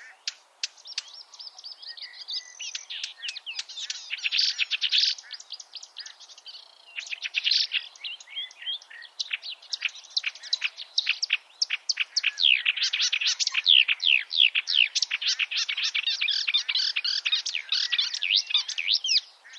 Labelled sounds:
Marsh Warbler (Acrocephalus palustris)
- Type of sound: song